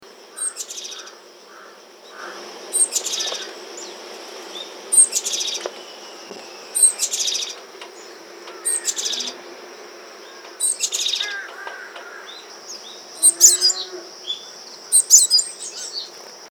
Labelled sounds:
Japanese Tit (Parus minor)
- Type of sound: call
- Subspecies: nigriloris
- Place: Ishigaki, Okinawa Prefecture, Japan
- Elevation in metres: 90
- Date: 2013-06-12 07:17